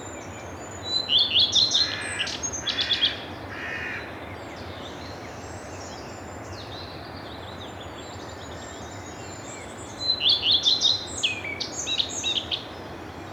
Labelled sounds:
Common Redstart (Phoenicurus phoenicurus)
- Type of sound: song